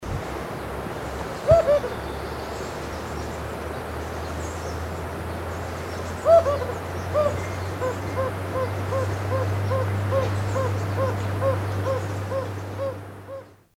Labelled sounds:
Jocotoco Antpitta (Grallaria ridgelyi)
- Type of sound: call, song, beginning of song
- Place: Zamora-Chinchipe: Reserva Tapichalaca, Ecuador
- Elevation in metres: 2500
- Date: 2003-03-27 08:35